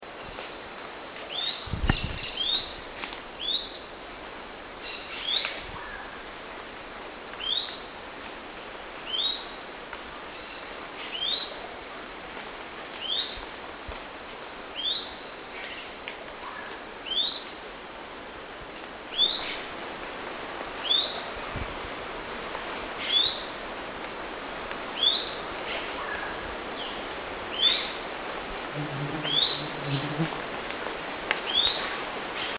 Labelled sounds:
Grey-crowned Flatbill (Tolmomyias poliocephalus)
- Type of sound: day song?
- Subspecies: poliocephalus
- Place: Amazonia Lodge, Peru
- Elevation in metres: 500
- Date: 2009-11-25 10:00